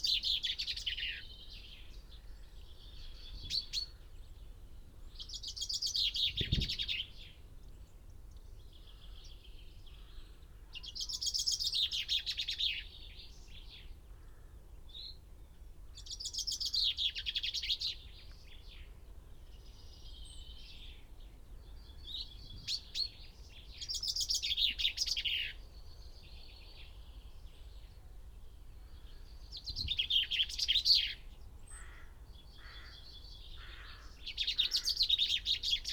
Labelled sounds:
Common Chaffinch (Fringilla coelebs)